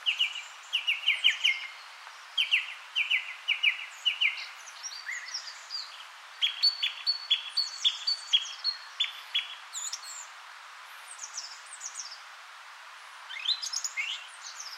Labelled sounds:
Song Thrush (Turdus philomelos)
- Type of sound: song